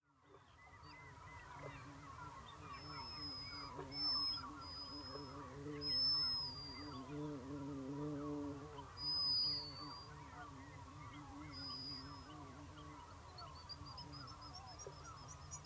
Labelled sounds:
Black Guillemot (Cepphus grylle)
- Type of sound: call, song
- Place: Holmsund, Västerbottens län, Sweden
- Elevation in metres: 0
- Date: 2019-05-19 06:00